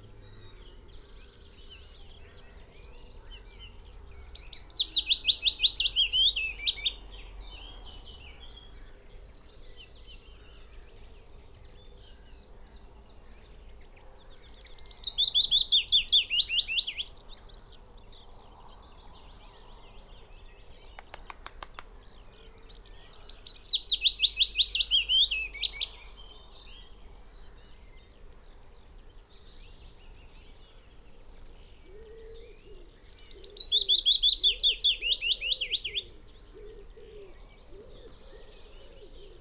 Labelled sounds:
Willow Warbler (Phylloscopus trochilus)
- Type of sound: song